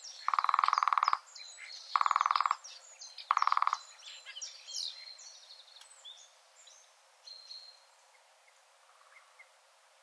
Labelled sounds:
Lesser Spotted Woodpecker (Dryobates minor)
- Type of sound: drumming